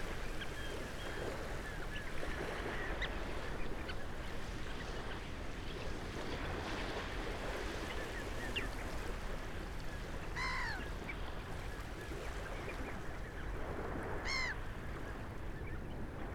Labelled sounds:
Ruddy Turnstone (Arenaria interpres)
- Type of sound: call